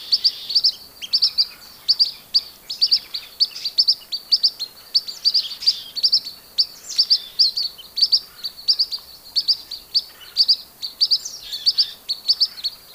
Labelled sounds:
Pygmy Nuthatch (Sitta pygmaea)
- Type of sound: call